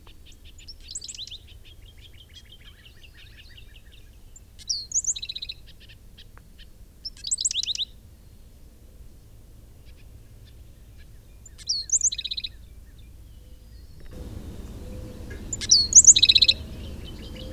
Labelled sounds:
Black-throated Sparrow (Amphispiza bilineata)
- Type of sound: song
- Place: General Bravo, Nuevo León, Mexico
- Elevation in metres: 260
- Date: 2017-07-23 07:30